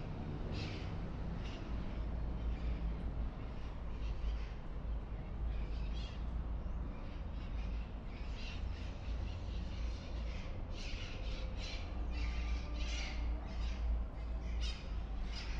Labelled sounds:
Mitred Parakeet (Psittacara mitratus)
- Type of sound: call